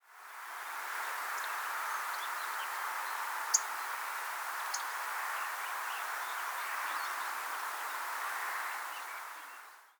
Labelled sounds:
Yellowhammer (Emberiza citrinella)
- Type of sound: call
- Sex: female, male
- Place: Altach, Feldkirch District, Vorarlberg, Austria
- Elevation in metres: 420
- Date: 2022-04-03 11:30
- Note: same two birds as in XC713107, flying off